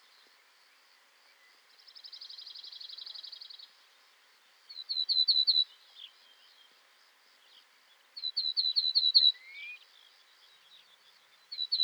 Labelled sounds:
Ortolan Bunting (Emberiza hortulana)